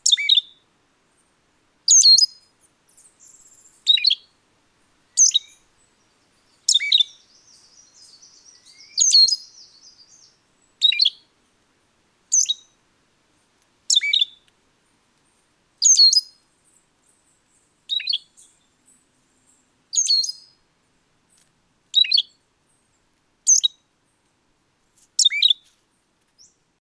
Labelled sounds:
Large-footed Finch (Pezopetes capitalis)
- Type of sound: song